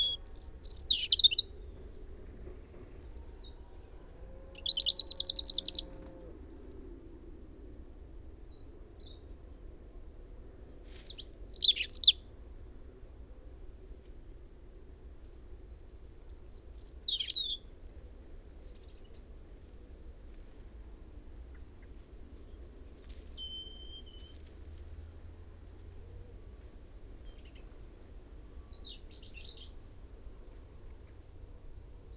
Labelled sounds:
European Robin (Erithacus rubecula)
- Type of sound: song
- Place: Ryedale District (near Helperthorpe), North Yorkshire, England, United Kingdom
- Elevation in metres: 80
- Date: 2017-09-12 08:23